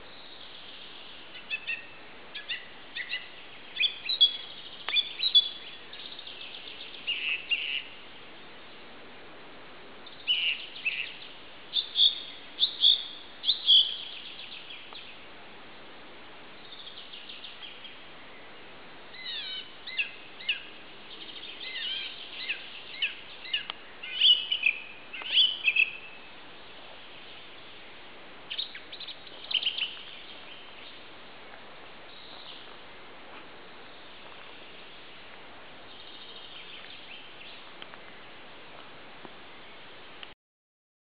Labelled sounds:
Song Thrush (Turdus philomelos)